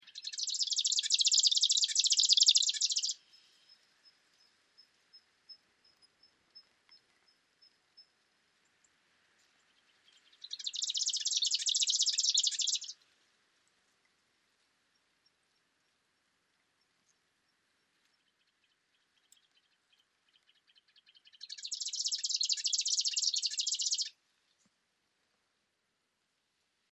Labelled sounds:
Marsh Grassbird (Helopsaltes pryeri)
- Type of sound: song
- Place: Shanghai, Shanghai Shi, China
- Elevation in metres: 0
- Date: 2018-04-20 09:30
- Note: about 10 meters from me, in dense reed